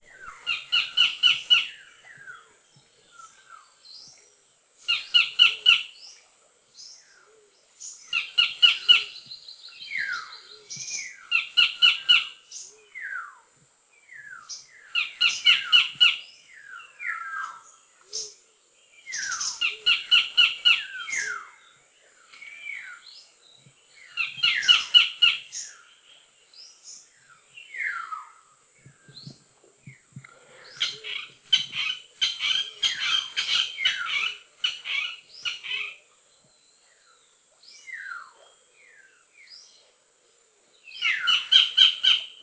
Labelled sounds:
Collared Kingfisher (Todiramphus chloris)
- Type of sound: song
- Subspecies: collaris
- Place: Danjugan Island, Negros Occidental, Western Visayas, Philippines
- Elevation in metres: 10
- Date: 2014-05-26 06:30